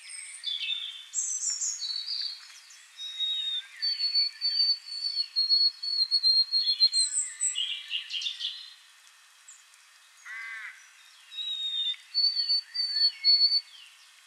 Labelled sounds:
White-throated Sparrow (Zonotrichia albicollis)
- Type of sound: song